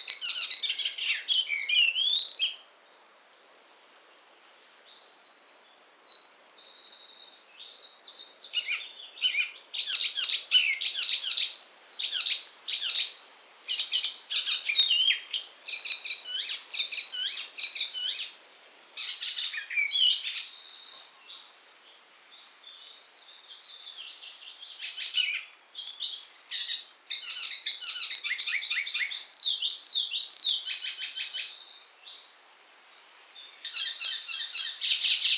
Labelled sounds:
Icterine Warbler (Hippolais icterina)